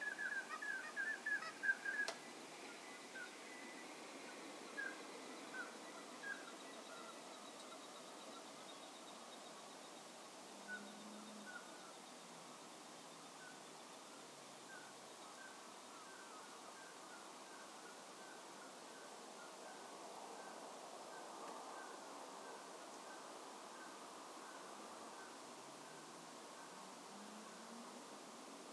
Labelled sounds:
Common Scoter (Melanitta nigra)